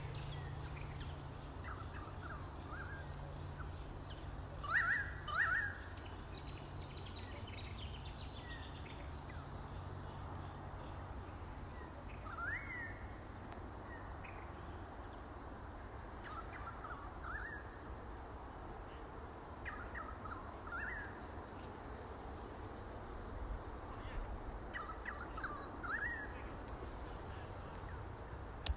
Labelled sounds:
Pied Currawong (Strepera graculina)
- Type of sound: call
- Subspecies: nebulosa
- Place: Candlebark Park (near Templestowe), Manningham City, Victoria, Australia
- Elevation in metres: 30
- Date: 2020-09-29 09:25
- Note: Opportunistic iPhone recording with a bird close at hand and a second bird calling at a distance